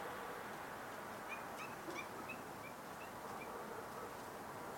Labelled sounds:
Black-winged Stilt (Himantopus himantopus)
- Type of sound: flight call, nocturnal flight call
- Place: Bidasoaldea (near Hondarribia), Gipuzkoa, Euskadi, Spain
- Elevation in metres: 10
- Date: 2021-04-14 23:30